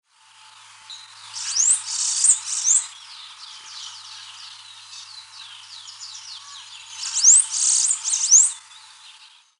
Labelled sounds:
Bananaquit (Coereba flaveola)
- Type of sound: song
- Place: Virasoro, Corrientes, Argentina
- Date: 1984-10-21